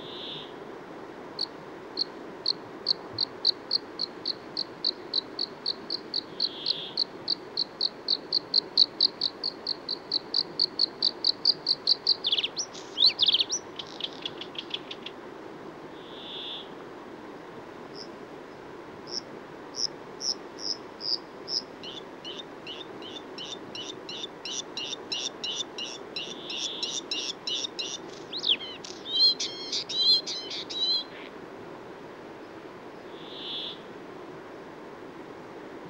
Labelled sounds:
Bluethroat (Luscinia svecica)
- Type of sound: song